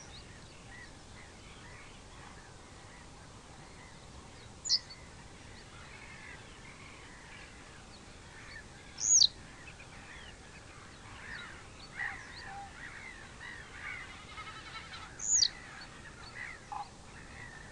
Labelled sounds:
Western Yellow Wagtail (Motacilla flava)
- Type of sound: song